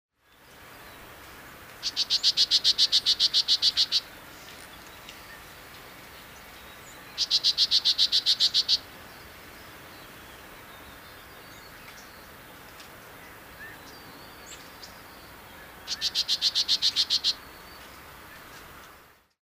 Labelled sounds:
Black-tailed Gnatcatcher (Polioptila melanura)
- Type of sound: call
- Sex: male
- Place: Salton Sea NWR headquarters, California, United States
- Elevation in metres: -70
- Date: 2017-02-03 14:06